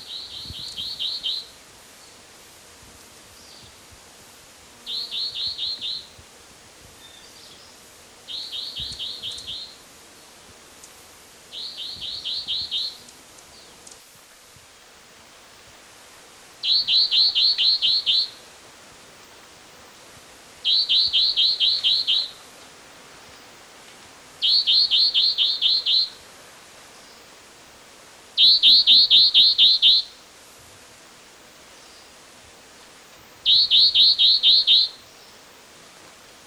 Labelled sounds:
Mangrove Vireo (Vireo pallens)
- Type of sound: song